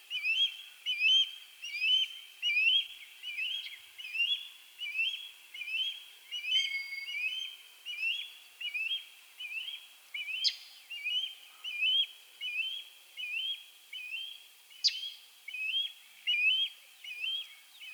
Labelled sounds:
Western Osprey (Pandion haliaetus)
- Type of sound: display flight